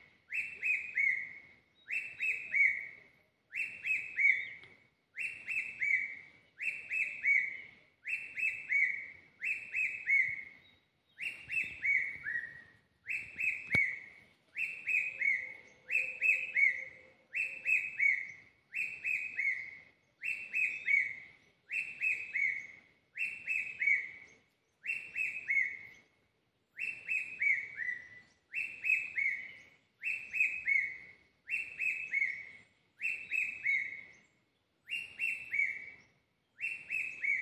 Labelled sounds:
Barred Long-tailed Cuckoo (Cercococcyx montanus)
- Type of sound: song